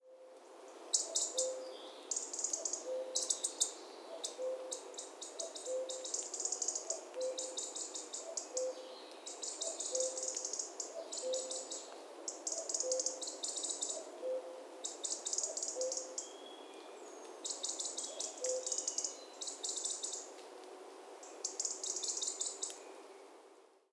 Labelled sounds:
European Robin (Erithacus rubecula)
- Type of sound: call
- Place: ROD Browarnik (near Tychy), Tychy, śląskie, Poland
- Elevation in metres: 260
- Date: 2020-05-22 20:45